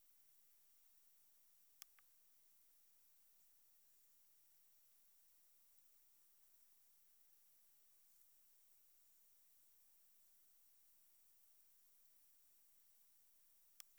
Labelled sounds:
Speckled Bush-cricket (Leptophyes punctatissima)
- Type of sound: calling song
- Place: Grand Est, Vosges, Épinal, Plombières-les-Bains, France
- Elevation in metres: 504
- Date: 2022-07-24